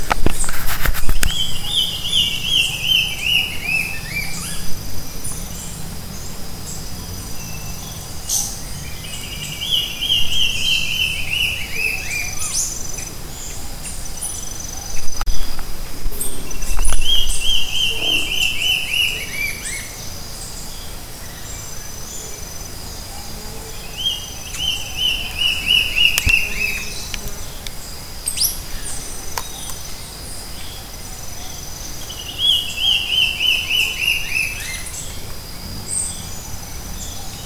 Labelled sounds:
Brown-billed Scythebill (Campylorhamphus pusillus)
- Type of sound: song
- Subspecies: borealis
- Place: El Copal Reserve, Costa Rica
- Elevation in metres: 1000
- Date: 2020-03-12 09:30